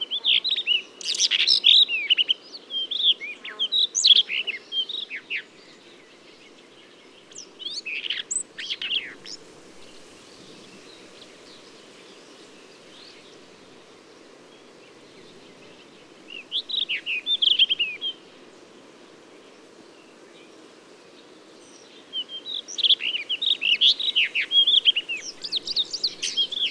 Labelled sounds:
Blue Rock Thrush (Monticola solitarius)
- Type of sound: song